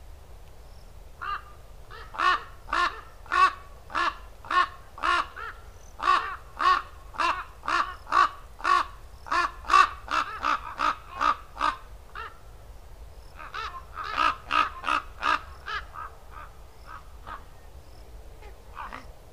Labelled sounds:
Northern Raven (Corvus corax)